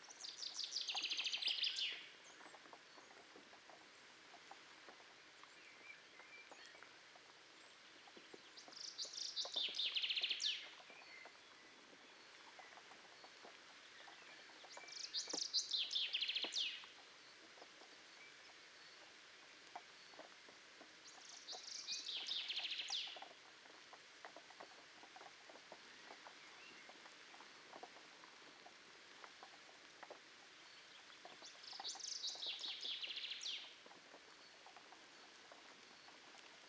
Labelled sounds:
Common Chaffinch (Fringilla coelebs)